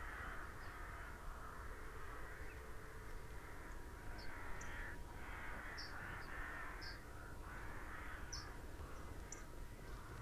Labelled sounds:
Rook (Corvus frugilegus)